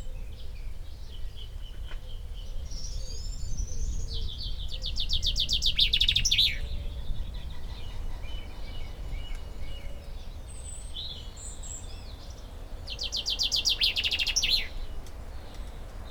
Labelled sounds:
Common Chaffinch (Fringilla coelebs)